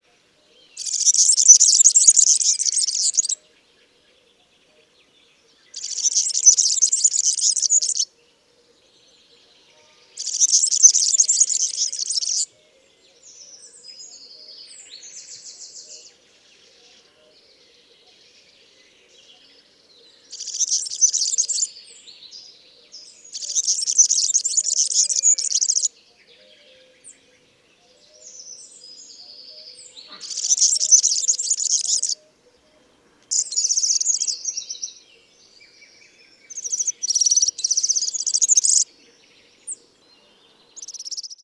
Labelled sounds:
European Serin (Serinus serinus)
- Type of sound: song
- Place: PN de Monfrague, Extremadura, Spain
- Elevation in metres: 280
- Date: 2013-04-07 08:17